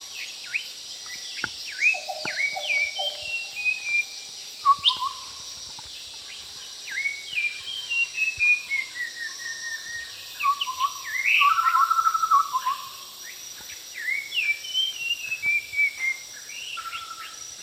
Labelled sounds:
Rufous-crowned Babbler (Malacopteron magnum)
- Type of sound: song
- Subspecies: saba
- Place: Danum Valley Field Centre, Danum Valley, Sabah, Borneo, Malaysia
- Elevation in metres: 600
- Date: 2009-07-18 12:00